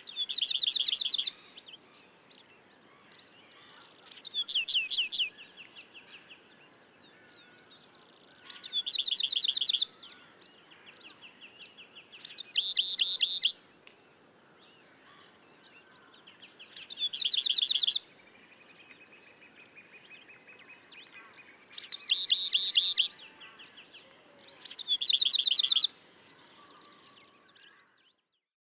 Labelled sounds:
Grass Wren (Cistothorus platensis)